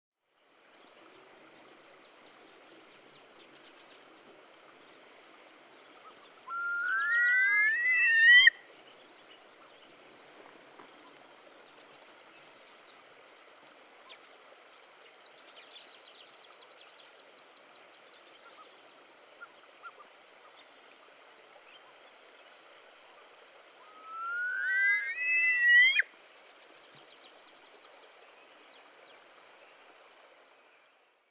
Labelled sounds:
Altai Snowcock (Tetraogallus altaicus)
- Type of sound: song
- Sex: male
- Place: Kosh-Agachsky District, Altay, Russian Federation
- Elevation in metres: 2400
- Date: 2013-06-12 07:30